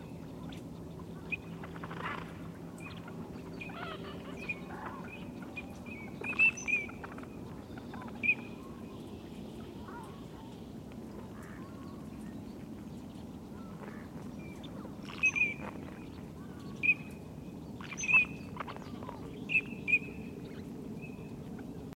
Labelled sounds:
Eurasian Teal (Anas crecca)
- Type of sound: call